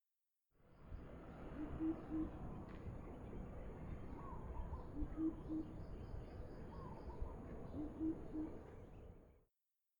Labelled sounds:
Greater Coucal (Centropus sinensis)
- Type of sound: call
- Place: Sumatra, Kabupaten Pelalawan, Riau, Indonesia
- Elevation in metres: 10
- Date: 2019-03-17 07:00
- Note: HPF -6dB Normalize = -3dB